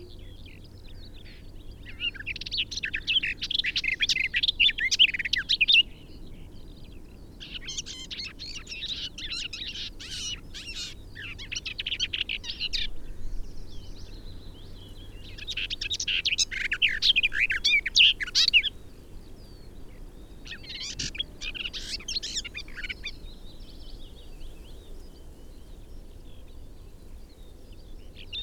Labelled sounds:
Garden Warbler (Sylvia borin)
- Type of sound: song